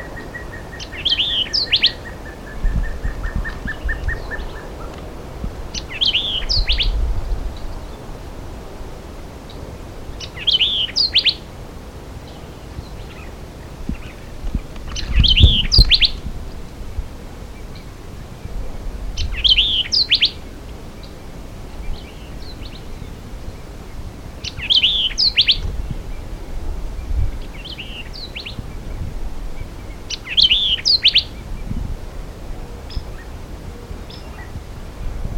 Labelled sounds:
White-eyed Vireo (Vireo griseus)
- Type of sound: song